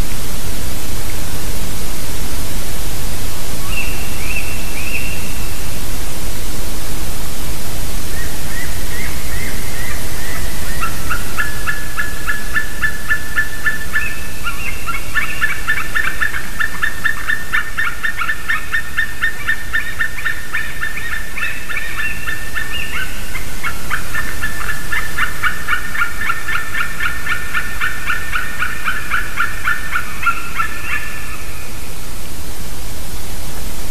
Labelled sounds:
White-tailed Eagle (Haliaeetus albicilla)